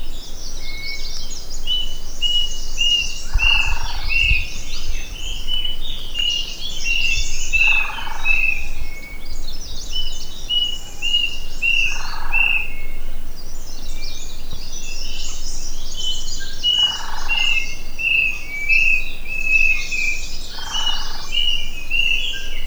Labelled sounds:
Moustached Kingfisher (Actenoides bougainvillei)